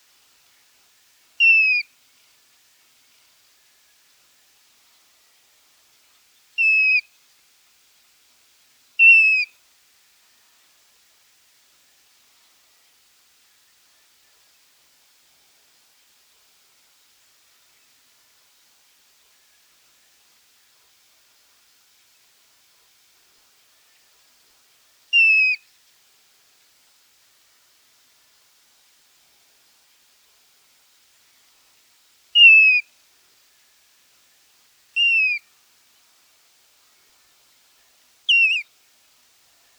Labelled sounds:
Say's Phoebe (Sayornis saya)
- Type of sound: call